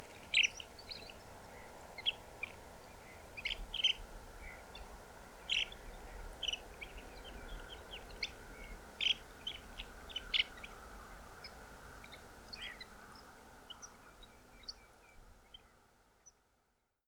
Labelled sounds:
Curlew Sandpiper (Calidris ferruginea)
- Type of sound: call
- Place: Hyères, Var, Provence-Alpes-Côte d'Azur, France
- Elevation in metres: 0
- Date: 2020-04-29 19:34